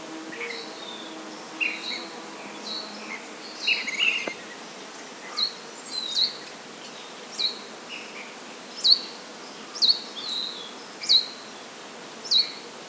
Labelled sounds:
Hutton's Vireo (Vireo huttoni)
- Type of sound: call, song
- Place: Rubio Canyon, Altadena, San Gabriel Mountains, Los Angeles County, California, United States
- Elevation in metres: 550
- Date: 2020-05-02 10:55
- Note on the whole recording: Recorded in a deep canyon bottom with coast and canyon live oak; California bay; bigleaf maple; white alder; and chaparral. Equipment: Sony PCM-M10 and a Sennheiser ME67. Edits: normalized to -3 dB